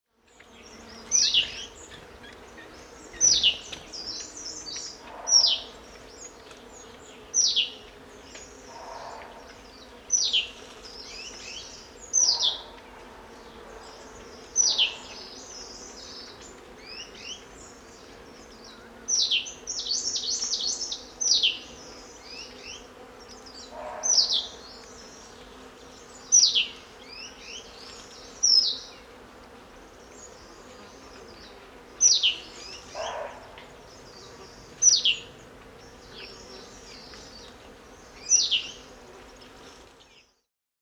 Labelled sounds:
Whiskered Yuhina (Yuhina flavicollis)
- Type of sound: call
- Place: Shivapuri National Park, Kathmandu, Bagmati Province, Nepal
- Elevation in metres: 2400
- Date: 2023-03-14 09:30